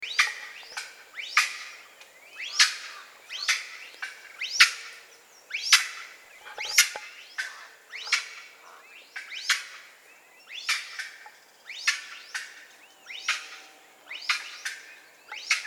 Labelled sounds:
Rufous-bellied Chachalaca (Ortalis wagleri)
- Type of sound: alarm call
- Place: Copala, Concordia, Sinaloa, Mexico
- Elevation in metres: 550
- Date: 2015-04-16 07:56